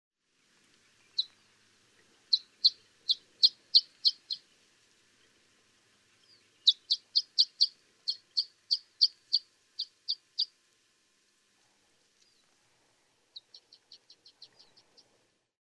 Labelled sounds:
Long-tailed Widowbird (Euplectes progne)
- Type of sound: call
- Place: Dullstroom area, Mpumalanga, South Africa
- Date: 2013-02-15 08:00